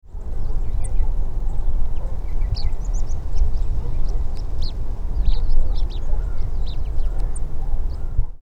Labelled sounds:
Richard's Pipit (Anthus richardi)
- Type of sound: flight call
- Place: Mas Chauvet / ISTRES, France
- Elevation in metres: 30
- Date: 2011-12-03 15:16
- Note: Corvus monedula, erithacus rubecula